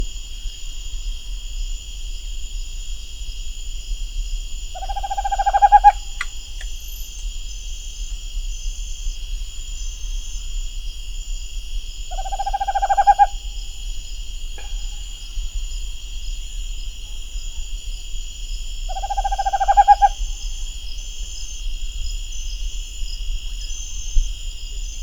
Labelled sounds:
Tropical Screech Owl (Megascops choliba)
- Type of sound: song
- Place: Catalão, Goiás, Brazil
- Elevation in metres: 850
- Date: 2018-09-24 21:00